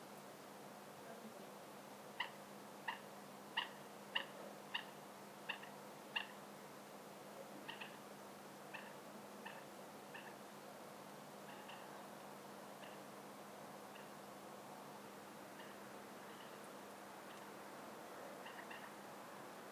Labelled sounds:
Common Moorhen (Gallinula chloropus)
- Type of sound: flight call, nocturnal flight call
- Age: adult
- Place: Ida Gerhard, Netherlands
- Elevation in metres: 10
- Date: 2021-05-10 23:14